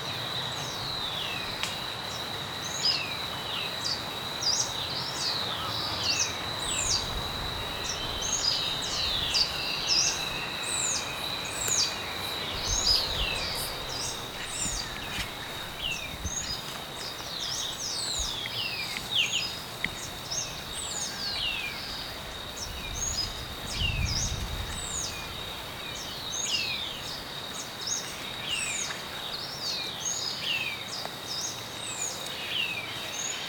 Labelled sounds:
White-naped Brushfinch (Atlapetes albinucha)
- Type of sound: dawn song